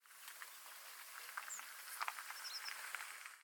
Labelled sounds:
Olive-backed Pipit (Anthus hodgsoni)
- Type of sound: flight call
- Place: Arrondissement de Brest (near Ouessant), Finistère, Bretagne, France
- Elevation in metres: 20
- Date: 2022-10-16 12:30
- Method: in the hand